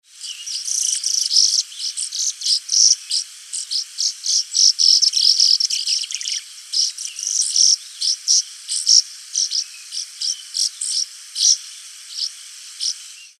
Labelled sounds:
Chilean Swallow (Tachycineta leucopyga)
- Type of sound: song
- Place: PN Lago Puelo, Chubut, Argentina